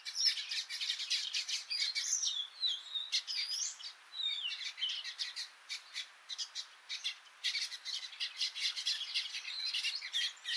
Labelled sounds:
Red-billed Quelea (Quelea quelea)
- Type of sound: call, song
- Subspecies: quelea
- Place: Ngor, Dakar, Senegal
- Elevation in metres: 10
- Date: 2017-06-03 09:00
- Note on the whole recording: Several birds calling and singing at a small colony; most nests still under construction